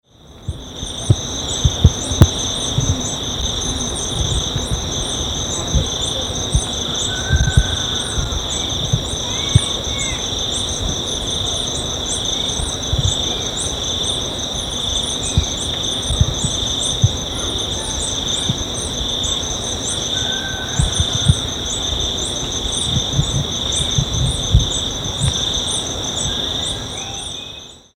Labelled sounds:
Grey-chinned Hermit (Phaethornis griseogularis)
- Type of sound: song
- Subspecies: griseogularis
- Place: Zamora-Chinchipe: near Chito, Ecuador
- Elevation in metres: 1400
- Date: 2001-05-27 15:30